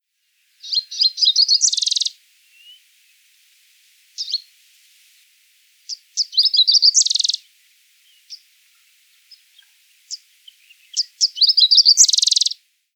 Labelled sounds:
White-bellied Sunbird (Cinnyris talatala)
- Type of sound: call
- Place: Klerksdorp, Southern DC, North West, South Africa
- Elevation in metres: 1400
- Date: 2019-09-05 08:00
- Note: Calling from acacia thorn bushes. Wind noise reduced